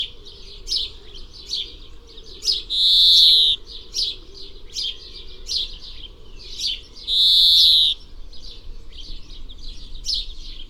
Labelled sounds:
European Greenfinch (Chloris chloris)
- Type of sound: call
- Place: Ryedale District (near Helperthorpe), North Yorkshire, England, United Kingdom
- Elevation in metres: 80
- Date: 2009-05-22 05:08
- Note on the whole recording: Greenfinch call ... not filtered ... parabolic